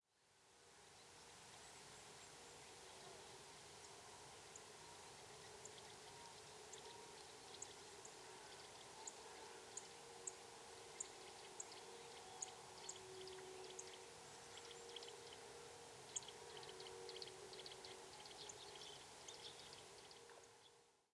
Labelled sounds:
Rustic Bunting (Emberiza rustica)
- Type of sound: call, flight call
- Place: Hällögern; Västerbotten, Sweden
- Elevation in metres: 0
- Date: 2022-08-09 08:00
- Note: Diurnal migrant overhead